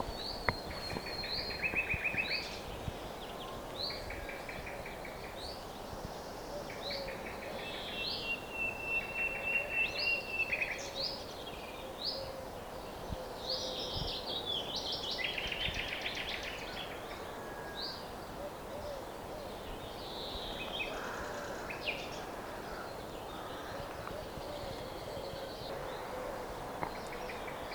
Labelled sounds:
Common Nightingale (Luscinia megarhynchos)
- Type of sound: song
- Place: Gedser, Kroghage, Denmark
- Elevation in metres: 8
- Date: 2017-05-07 07:28